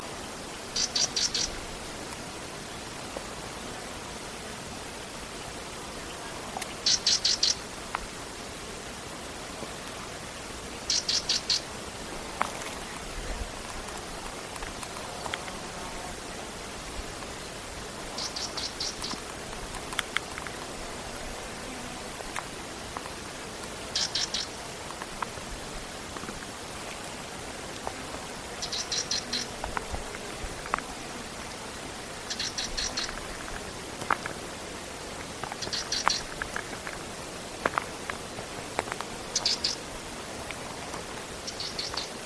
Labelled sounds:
Sardinian Warbler (Curruca melanocephala)
- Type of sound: call
- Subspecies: valverdei
- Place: mouth of Souss River, Morocco
- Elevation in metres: 0
- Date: 2011-03-26
- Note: ssp. only tentatively assigned